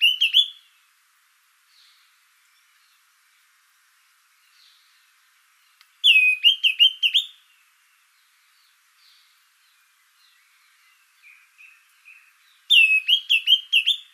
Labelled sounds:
Greenish Schiffornis (Schiffornis virescens)
- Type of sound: song